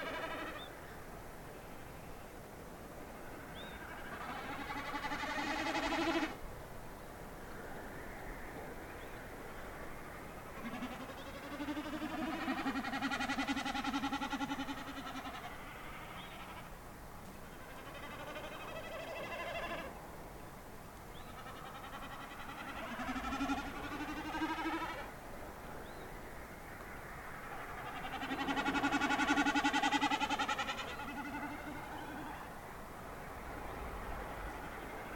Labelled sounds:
Common Snipe (Gallinago gallinago)